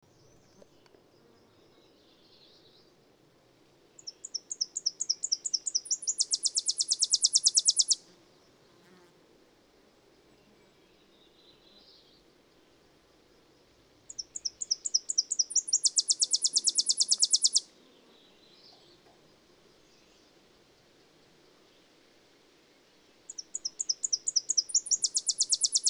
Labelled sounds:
Tennessee Warbler (Leiothlypis peregrina)
- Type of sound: song
- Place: L'Anse-Saint-Jean, Le Fjord-du-Saguenay Regional County Municipality, Quebec, Canada
- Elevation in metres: 260
- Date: 2008-06-13